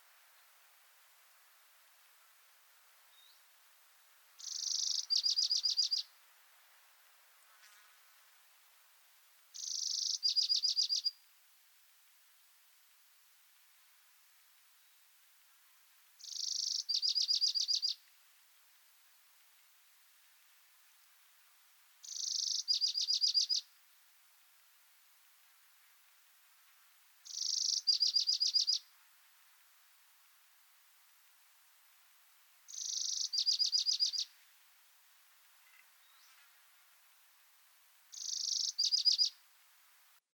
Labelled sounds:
Dark-eyed Junco (Junco hyemalis)
- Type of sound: song